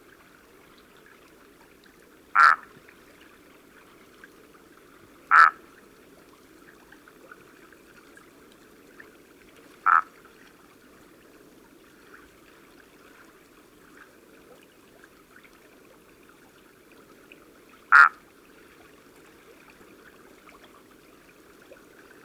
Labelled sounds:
Red-throated Loon (Gavia stellata)
- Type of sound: call